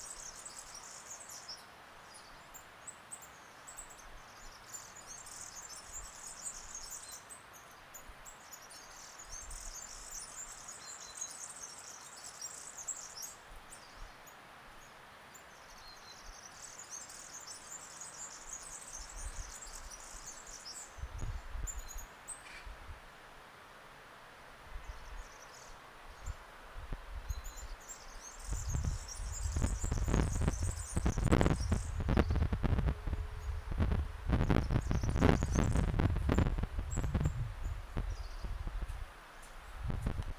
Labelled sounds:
European Serin (Serinus serinus)
- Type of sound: song